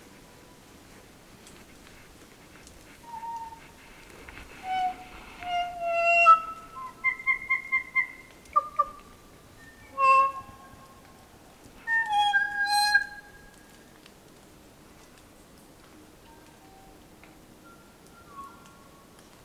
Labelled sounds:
North Island Kokako (Callaeas wilsoni)